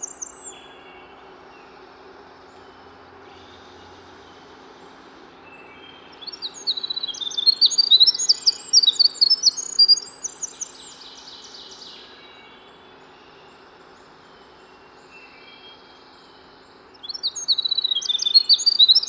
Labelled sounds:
Winter Wren (Troglodytes hiemalis)
- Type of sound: song